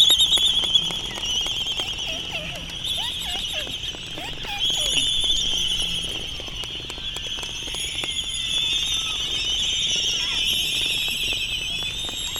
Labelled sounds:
Laysan Albatross (Phoebastria immutabilis)